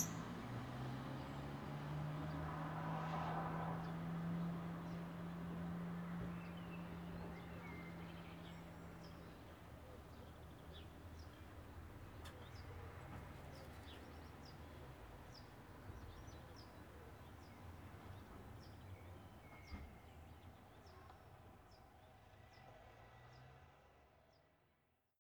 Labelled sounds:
Common Blackbird (Turdus merula)
- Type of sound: song